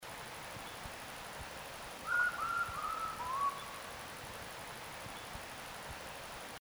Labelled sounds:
Rufous-bellied Nighthawk (Lurocalis rufiventris)
- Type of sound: song
- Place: Reserva Antisana (Sector La Antena en Los Guacamayos), ruta a Tena, Napo, Ecuador
- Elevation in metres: 2000
- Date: 1998-10-17
- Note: Bird in flight